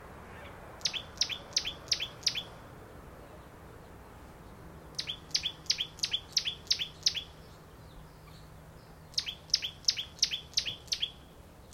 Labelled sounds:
Green-backed Camaroptera (Camaroptera brachyura)
- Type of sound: song
- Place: Mbombela (near White River), Ehlanzeni, Mpumalanga, South Africa
- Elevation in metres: 900
- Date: 2017-03-27 07:30
- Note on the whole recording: Calling from tall scrubby bush in roadside scrub